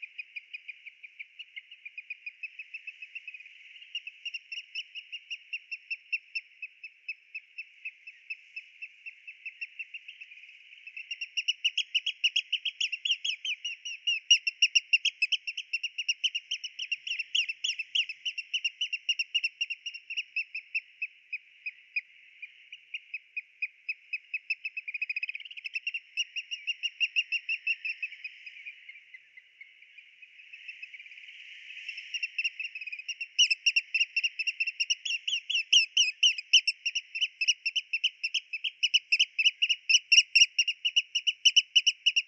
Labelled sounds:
Eurasian Oystercatcher (Haematopus ostralegus)